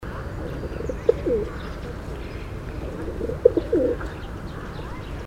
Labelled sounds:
Rock Dove (Columba livia)
- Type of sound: song
- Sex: male
- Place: Warszawa (near Warsaw), Warszawa, Mazowieckie, Poland
- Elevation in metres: 90
- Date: 2013-01-01 13:00